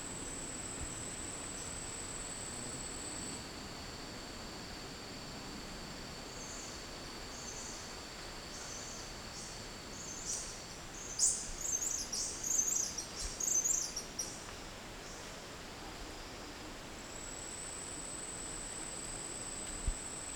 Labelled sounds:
Straight-billed Hermit (Phaethornis bourcieri)
- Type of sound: song